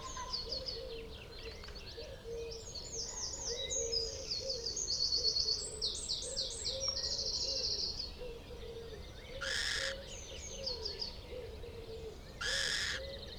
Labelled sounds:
Little Owl (Athene noctua)
- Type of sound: call